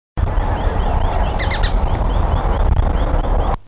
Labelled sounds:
Mouse-colored Tyrannulet (Phaeomyias murina)
- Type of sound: song
- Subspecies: incomta
- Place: Arroyo Leon (a 2 km de la sede Norte de la Universidad del Atlantico), Barranquilla, Atlantico, Colombia
- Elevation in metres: 4
- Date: 2001-05-11 08:22